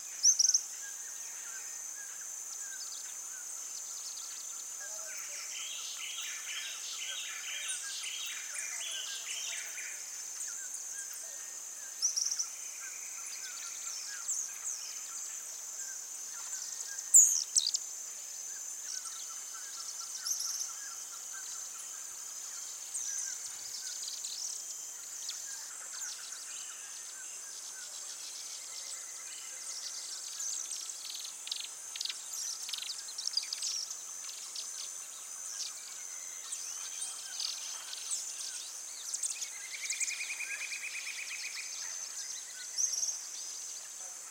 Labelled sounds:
Band-rumped Swift (Chaetura spinicaudus)
- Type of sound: call